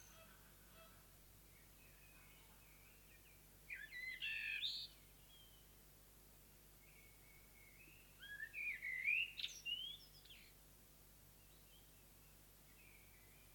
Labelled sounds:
Common Blackbird (Turdus merula)
- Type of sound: dawn song